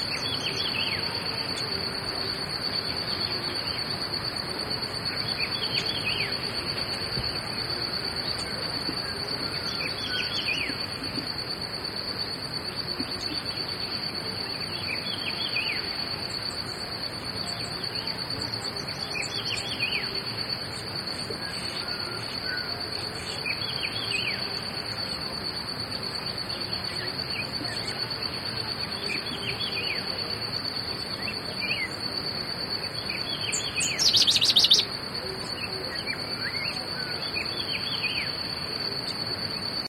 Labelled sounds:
Pale-headed Brushfinch (Atlapetes pallidiceps)
- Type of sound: song